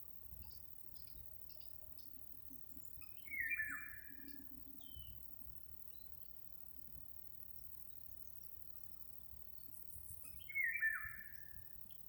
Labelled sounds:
Eurasian Golden Oriole (Oriolus oriolus)
- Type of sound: song